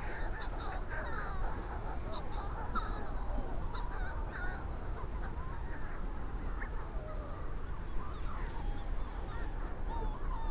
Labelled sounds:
Manx Shearwater (Puffinus puffinus)